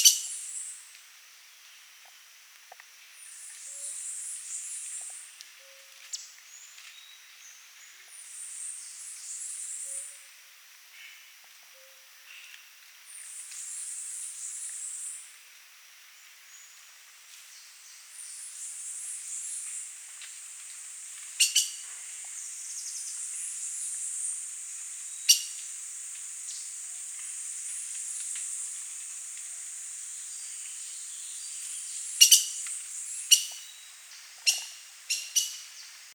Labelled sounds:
Blue-black Grosbeak (Cyanoloxia cyanoides)
- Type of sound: call